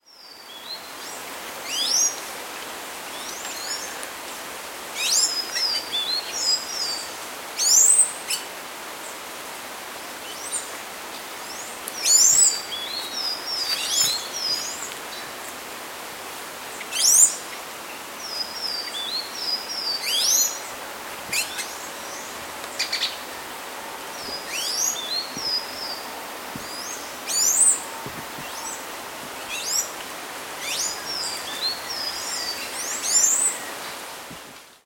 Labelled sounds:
Palm Tanager (Thraupis palmarum)
- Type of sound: call
- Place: Golf de Kourou, French Guiana
- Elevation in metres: 20
- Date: 2019-10-10 14:00